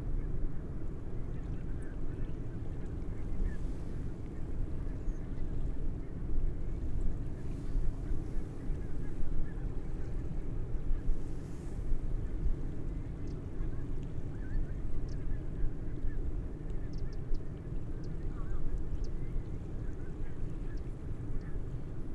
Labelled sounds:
Pink-footed Goose (Anser brachyrhynchus)